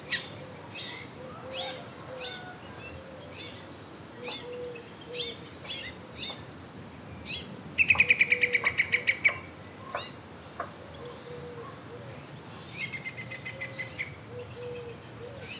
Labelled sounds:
Iberian Green Woodpecker (Picus sharpei)
- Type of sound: call
- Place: Luz de Tavira (near Moncarapacho), Tavira, Faro District, Portugal
- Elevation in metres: 10
- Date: 2022-05-14 11:59